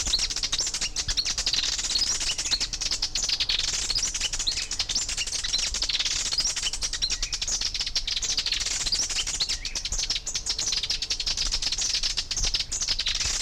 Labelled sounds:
Superciliaried Hemispingus (Thlypopsis superciliaris)